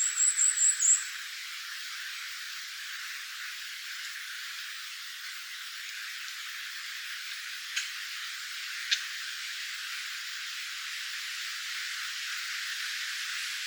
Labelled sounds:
Goldcrest (Regulus regulus)
- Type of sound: call